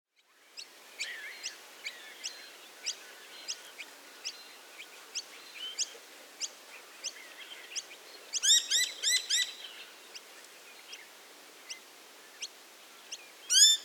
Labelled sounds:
Yellow-throated Miner (Manorina flavigula)
- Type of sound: call
- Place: Paroo Darling National Park, New South Wales, Australia
- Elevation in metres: 120
- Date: 2021-10-03 08:00